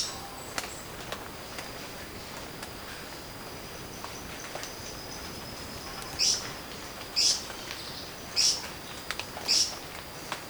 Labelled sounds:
White-whiskered Hermit (Phaethornis yaruqui)
- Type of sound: song